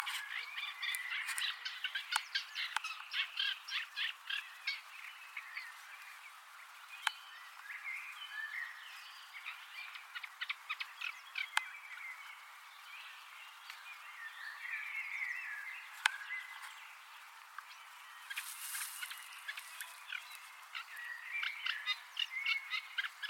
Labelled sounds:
Eurasian Reed Warbler (Acrocephalus scirpaceus)
- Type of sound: call, song
- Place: Verkių seniūnija (near Vilnius), Vilniaus miesto savivaldybė, Vilnius County, Lithuania
- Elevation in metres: 100
- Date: 2014-06-21 20:44